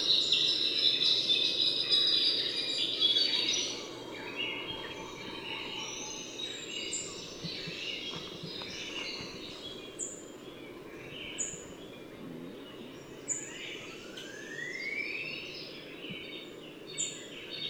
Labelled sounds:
Brown-backed Solitaire (Myadestes occidentalis)
- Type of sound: song